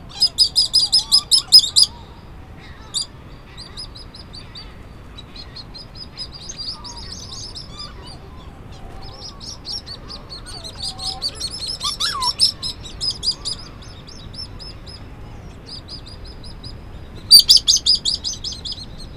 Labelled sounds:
Black-winged Petrel (Pterodroma nigripennis)
- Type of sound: flight call